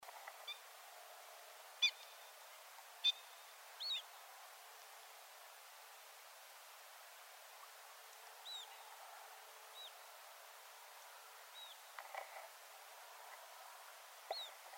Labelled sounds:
Black-winged Stilt (Himantopus himantopus)
- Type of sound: call
- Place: Mitrena, Setúbal, Portugal
- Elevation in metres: 0
- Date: 2015-09-27 09:00
- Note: 3 first calls are from an adult, the remaining ones are from a juvenil